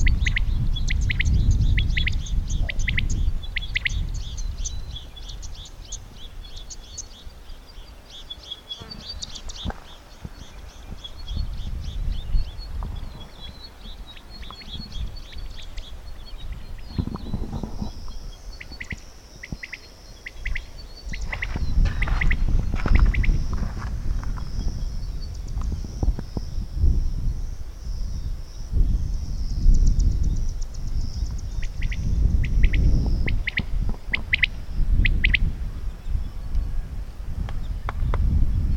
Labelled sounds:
Common Quail (Coturnix coturnix)
- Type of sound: call